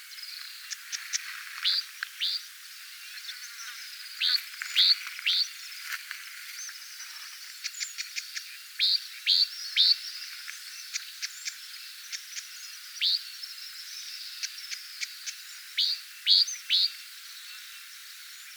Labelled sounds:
Lynes's Cisticola (Cisticola distinctus)
- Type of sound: call, song
- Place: Hells Gate National Park (near Sulmac Village), Naivasha, Nakuru County, Kenya
- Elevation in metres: 1900
- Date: 2022-04-13 09:30
- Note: two types of calls or (taken together) maybe song of this species